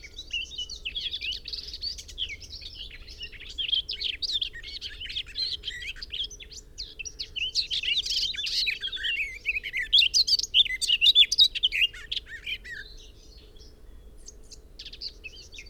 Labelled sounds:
Garden Warbler (Sylvia borin)
- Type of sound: song
- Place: Ryedale District (near West Lutton), North Yorkshire, England, United Kingdom
- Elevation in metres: 100
- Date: 2018-05-08 06:52